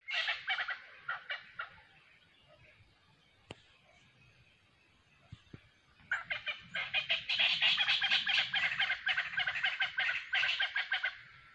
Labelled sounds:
Hildebrandt's Spurfowl (Pternistis hildebrandti)
- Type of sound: call
- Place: Mandegee farm, oloitoktok, Kenya
- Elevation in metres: 1500
- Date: 2021-01-29 18:53
- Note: heard in thick bushes near the forest edge